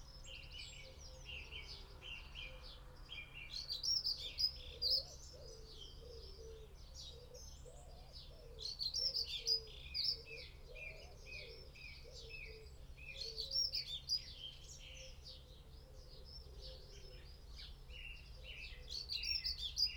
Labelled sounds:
Dunnock (Prunella modularis)
- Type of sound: song